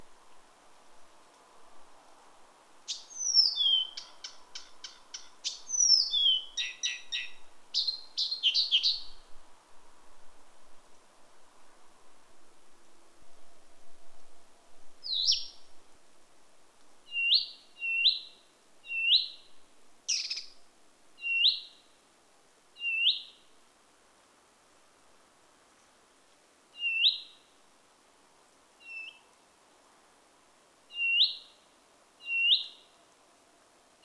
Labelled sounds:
Blyth's Reed Warbler (Acrocephalus dumetorum)
- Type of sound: imitation, song
- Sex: male
- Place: Vändra, Põhja-Pärnumaa Rural Municipality, Pärnu maakond, Estonia
- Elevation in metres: 40
- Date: 2023-05-29 23:30
- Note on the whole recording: 2nd night of Tudvi, because I felt bad I lost so much audio of his song last time so needed more to get my "loss of his music back!" He sang exactly the same place. My recordings are usually around 1 hour or more long, to get MAXIMUM epic moments from their songs, as sometimes they make certain unique parts maybe 2x a time so it is always cool to get lots of different mimicries and epic tempos recorded! Sometimes I can't get more than 30 minutes because time ran out or weather was bad and had to get as much as I could. But usual goal is atleast 1h, as I don't wanna miss any cool parts!!! Cleaned audio from self made noise and sometimes shortened pauses. Used Tascam DR-05x to record this with barabol what has Videomic Me mic attached to my Tascam